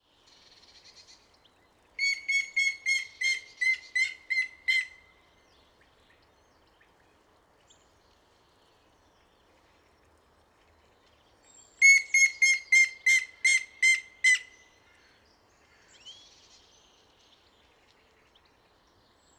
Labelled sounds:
Grey-headed Woodpecker (Picus canus)
- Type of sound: song
- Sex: male
- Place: Bodenseekreis (near Eriskirch), Tübingen, Baden-Württemberg, Germany
- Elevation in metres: 420
- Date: 2015-03-08 11:00